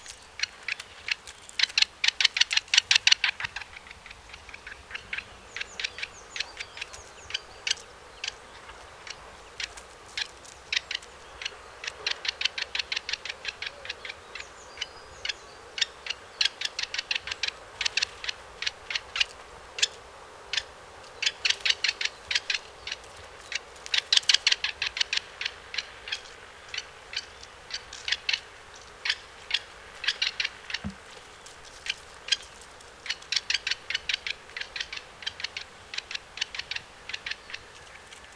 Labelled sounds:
Great Spotted Woodpecker (Dendrocopos major)
- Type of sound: alarm call